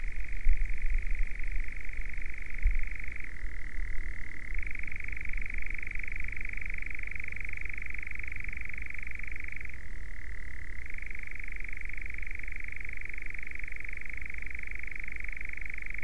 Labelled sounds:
European Nightjar (Caprimulgus europaeus)
- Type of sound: song